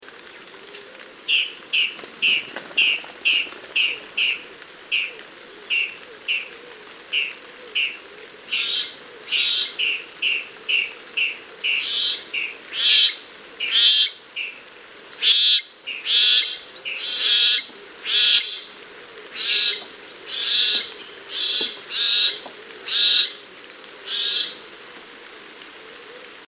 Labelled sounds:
Melanesian Flycatcher (Myiagra caledonica)
- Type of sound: alarm call
- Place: Ouvea, New Caledonia, France
- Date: 2009-06-30
- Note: One par alarm for Sacred Kingfisher